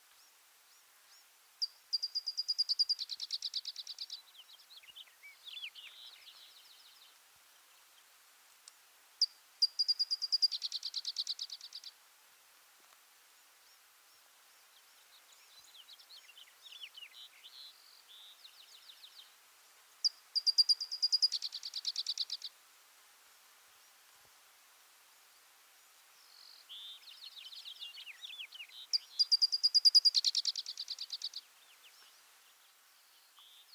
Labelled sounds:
California Towhee (Melozone crissalis)
- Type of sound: song